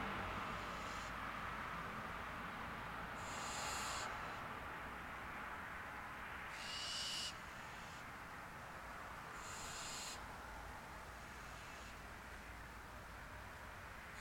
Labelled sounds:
Western Barn Owl (Tyto alba)
- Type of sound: begging call